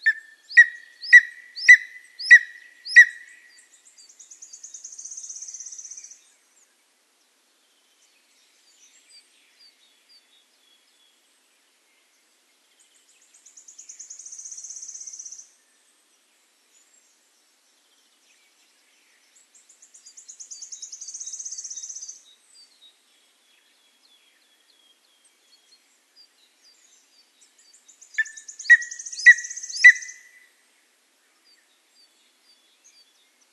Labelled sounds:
Greater Spotted Eagle (Clanga clanga)
- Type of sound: call